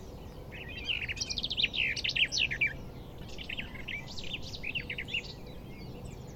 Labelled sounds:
Garden Warbler (Sylvia borin)
- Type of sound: song
- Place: Peine (near Edemissen), Niedersachsen, Germany
- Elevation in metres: 60
- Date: 2021-05-09 07:19